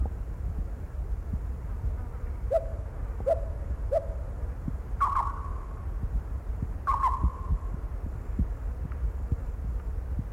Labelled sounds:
Lesser Coucal (Centropus bengalensis)
- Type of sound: song
- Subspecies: sarasinorum
- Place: Talaud, Indonesia